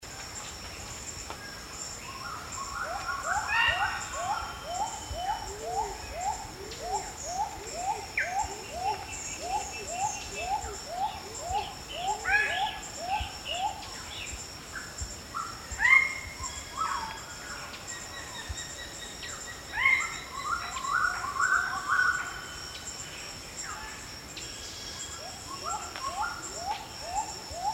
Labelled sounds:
Amboyna Cuckoo-Dove (Macropygia amboinensis)
- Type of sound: song
- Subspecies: cinereiceps
- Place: Varirata National Park, National Capital District, Papua New Guinea
- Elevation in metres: 750
- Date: 2006-12-30 08:30
- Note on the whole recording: Not seen. Ref.: NK (B 405-418)